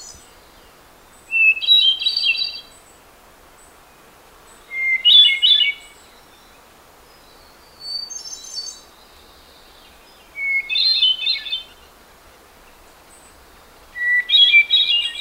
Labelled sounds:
Hermit Thrush (Catharus guttatus)
- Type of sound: song